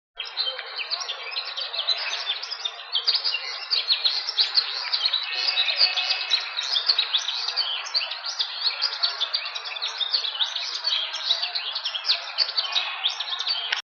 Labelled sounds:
Fawn-breasted Waxbill (Estrilda paludicola)
- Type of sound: call
- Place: Ikoro site, Ruhengeri, Rwanda
- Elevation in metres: 1850
- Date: 2010-02-10 11:00